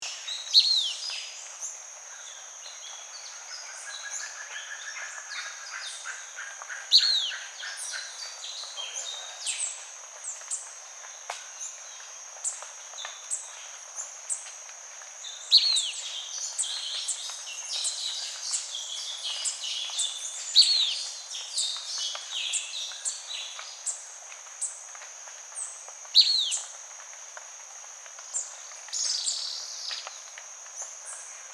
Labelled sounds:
Blackish Pewee (Contopus nigrescens)
- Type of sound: song
- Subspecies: nigrescens
- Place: Shaime, Zamora-Chinchipe, Ecuador
- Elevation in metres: 960
- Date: 2007-12-25 10:00